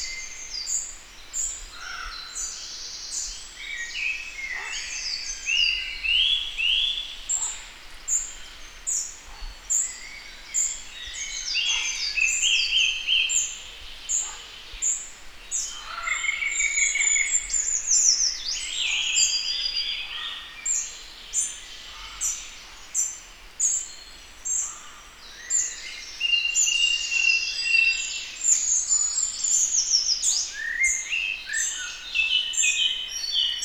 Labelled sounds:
Eurasian Treecreeper (Certhia familiaris)
- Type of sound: song